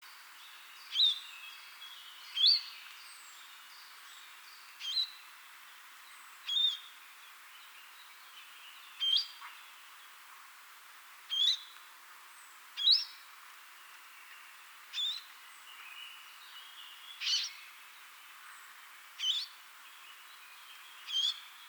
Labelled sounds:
Willow Warbler (Phylloscopus trochilus)
- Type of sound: call
- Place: Gmina Krzynowłoga Mała, Przasnysz County, Masovian Voivodeship, Poland
- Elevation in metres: 160
- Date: 2013-07-11 20:00